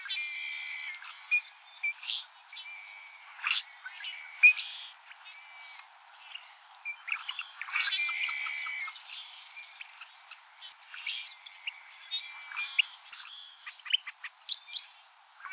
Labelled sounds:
Song Sparrow (Melospiza melodia)
- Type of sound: song